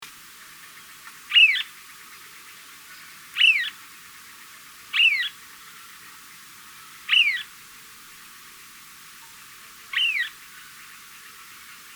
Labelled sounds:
Grey Hypocolius (Hypocolius ampelinus)
- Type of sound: call
- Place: Mudayy, Dhofar Governorate, Oman
- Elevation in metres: 550
- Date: 2015-02-27 08:00
- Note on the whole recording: A male sitting in a bush in a playground just next to a pool. Not sure if this is contact call or song